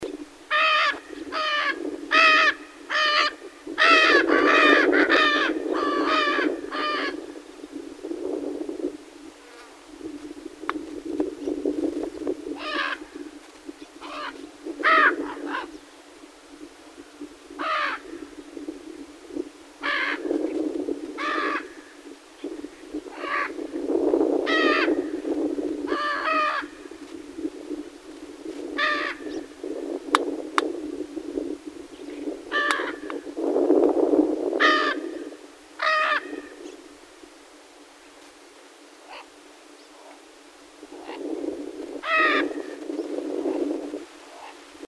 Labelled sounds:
Lear's Macaw (Anodorhynchus leari)
- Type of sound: song
- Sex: female, male
- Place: Jeremoabo, Brazil
- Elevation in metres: 280
- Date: 2012-11-27 08:30